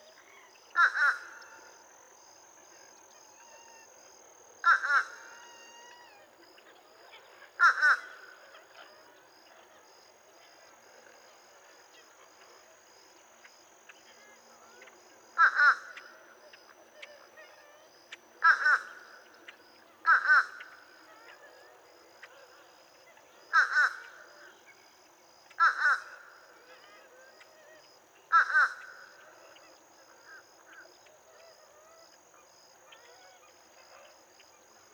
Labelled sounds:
Fish Crow (Corvus ossifragus)
- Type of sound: call